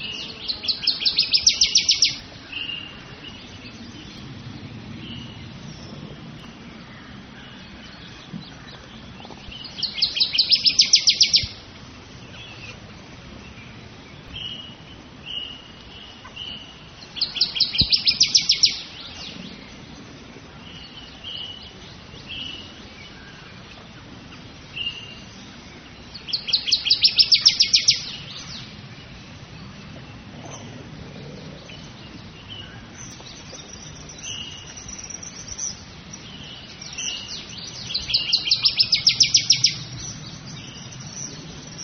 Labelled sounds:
Northern Waterthrush (Parkesia noveboracensis)
- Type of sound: song